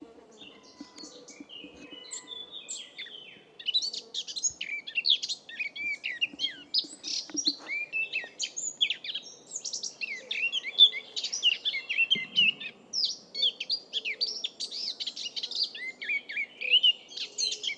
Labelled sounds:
Eurasian Blackcap (Sylvia atricapilla)
- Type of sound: song
- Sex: male
- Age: adult
- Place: Enseada de Espiñeiro, Arousa, Pontevedra, Galicia, Spain
- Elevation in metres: 0
- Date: 2023-07-25 10:30
- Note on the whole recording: Probably the same than XC858848